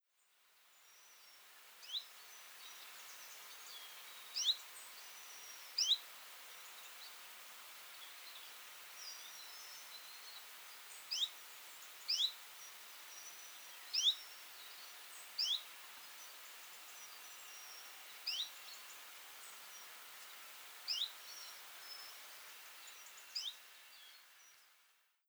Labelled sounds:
Common Chiffchaff (Phylloscopus collybita)
- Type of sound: call
- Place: Sentina Natural Regional Reserve, San Benedetto del Tronto, AP, Italy
- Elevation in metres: 0
- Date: 2017-10-20 17:30
- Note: Calling among reeds